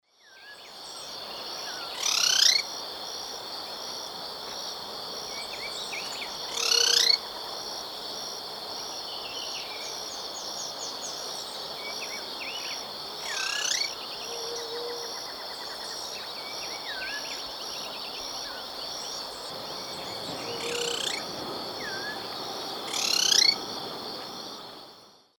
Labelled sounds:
Speckle-breasted Wren (Pheugopedius sclateri)
- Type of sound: call
- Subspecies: sclateri
- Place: Zamora-Chinchipe: El Chorro area, SE of Zumba, Ecuador
- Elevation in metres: 1000